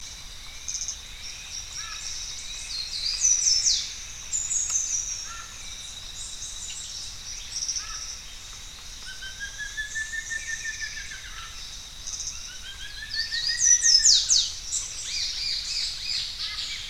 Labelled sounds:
Golden-crowned Warbler (Basileuterus culicivorus)
- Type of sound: song
- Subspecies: auricapilla
- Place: Boa Nova humid area, Bahia, Brazil
- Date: 2004-02-06 08:00